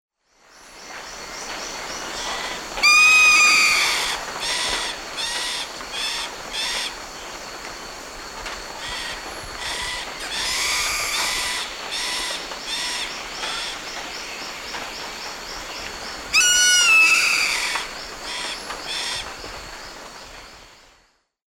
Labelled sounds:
Black Caracara (Daptrius ater)
- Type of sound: call, interaction calls
- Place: Pastaza: Kapawi area, left bank Río Pastaza, Ecuador
- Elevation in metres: 250